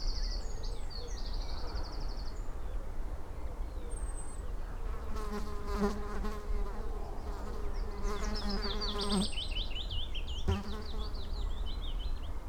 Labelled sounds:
Eurasian Blackcap (Sylvia atricapilla)
- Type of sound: song